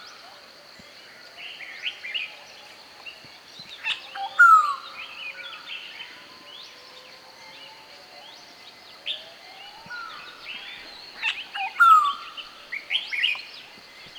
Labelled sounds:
Black-hooded Oriole (Oriolus xanthornus)
- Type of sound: song